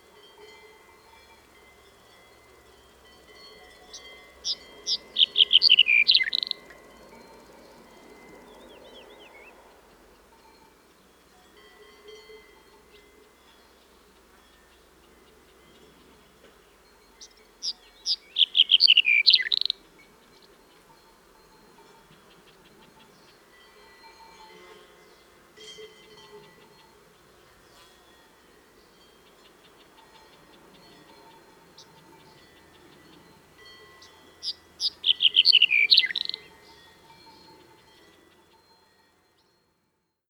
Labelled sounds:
Black-headed Bunting (Emberiza melanocephala)
- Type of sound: song